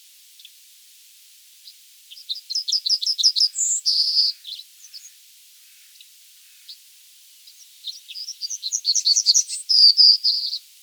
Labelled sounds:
Yellowhammer (Emberiza citrinella)